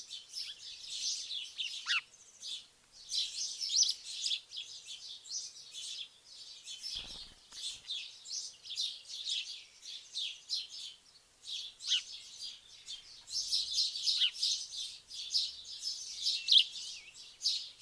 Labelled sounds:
House Sparrow (Passer domesticus)